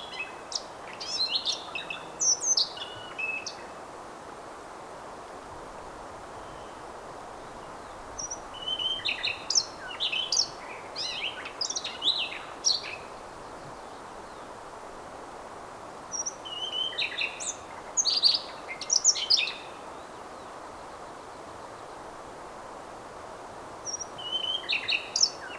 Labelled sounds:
Siberian Rubythroat (Calliope calliope)
- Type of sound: song